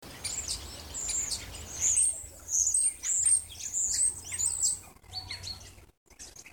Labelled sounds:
Common Starling (Sturnus vulgaris)
- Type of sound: song
- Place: Laajakallio, Kirkkonummi, Uusimaa, Finland
- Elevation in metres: 30
- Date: 2015-10-11 11:32